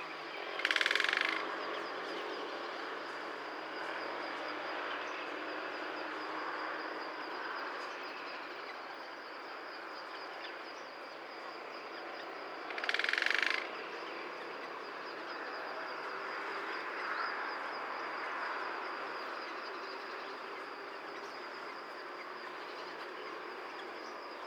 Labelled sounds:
Sind Woodpecker (Dendrocopos assimilis)
- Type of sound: drumming